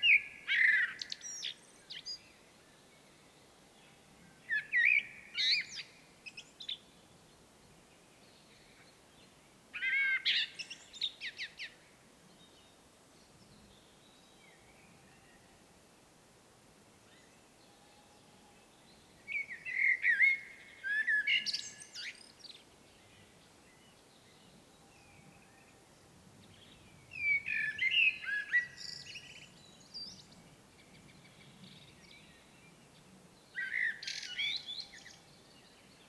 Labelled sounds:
Common Blackbird (Turdus merula)
- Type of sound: song